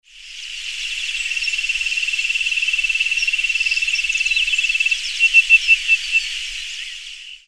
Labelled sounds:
Spotted Nothura (Nothura maculosa)
- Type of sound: song
- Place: Tapalque, Buenos Aires, Argentina
- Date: 2004-02-01